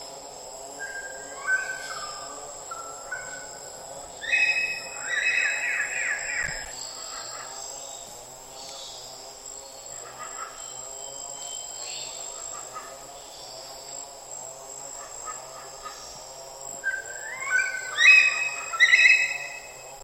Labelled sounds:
Dusky Megapode (Megapodius freycinet)
- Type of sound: song
- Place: Weda, Central Halmahera, North Maluku, Indonesia
- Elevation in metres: 80
- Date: 2014-09-23 08:00